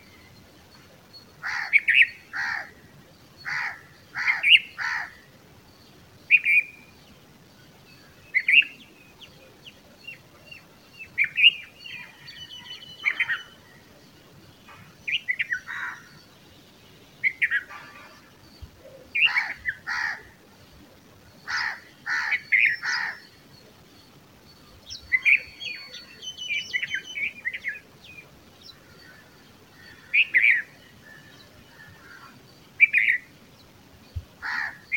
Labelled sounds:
Red-vented Bulbul (Pycnonotus cafer)